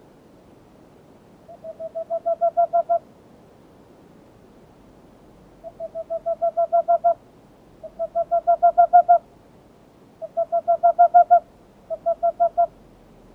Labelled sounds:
Boreal Owl (Aegolius funereus)
- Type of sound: song